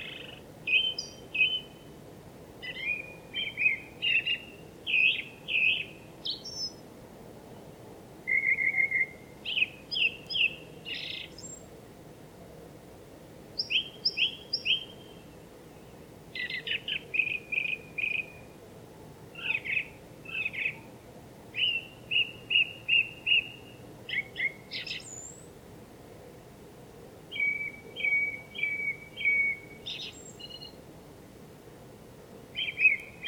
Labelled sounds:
Song Thrush (Turdus philomelos)
- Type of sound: song